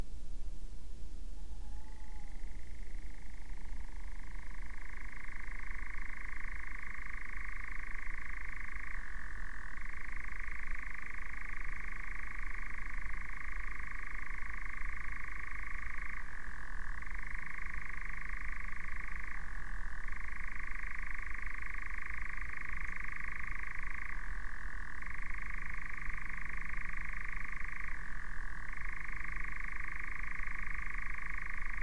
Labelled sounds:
European Nightjar (Caprimulgus europaeus)
- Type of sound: call, song
- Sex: male
- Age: adult
- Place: Bishops Wood, near Chipnall, Shropshire/Staffordshire, England, United Kingdom
- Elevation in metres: 140
- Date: 2020-06-04 03:30
- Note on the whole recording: Song, wing clap and call (display)